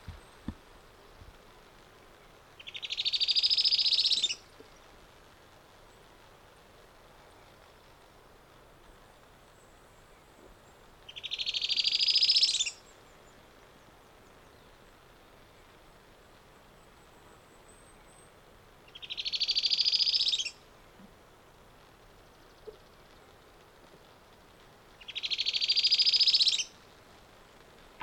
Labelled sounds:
Black-throated Thistletail (Asthenes harterti)
- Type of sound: song
- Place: Corani Aqueduct Road, Cochabamba, Bolivia
- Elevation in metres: 2600
- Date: 2021-04-07 08:07